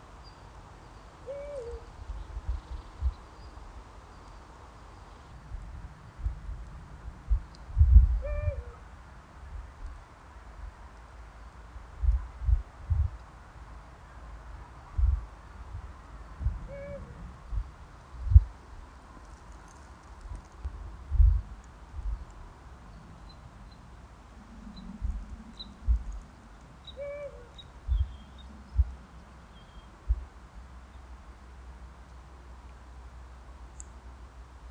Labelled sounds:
Eurasian Eagle-Owl (Bubo bubo)
- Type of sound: song